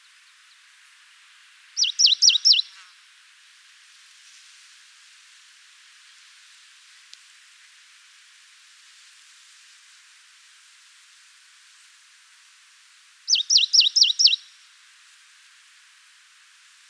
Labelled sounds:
Dusky Warbler (Phylloscopus fuscatus)
- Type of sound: song